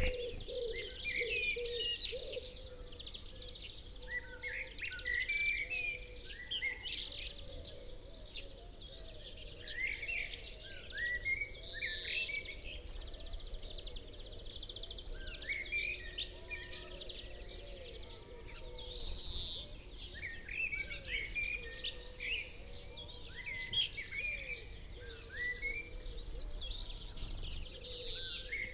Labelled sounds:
Eurasian Tree Sparrow (Passer montanus)